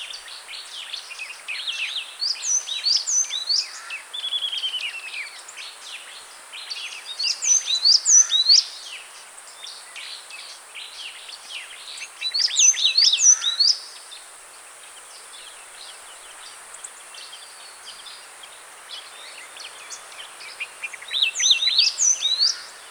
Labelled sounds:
Cabanis's Bunting (Emberiza cabanisi)
- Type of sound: song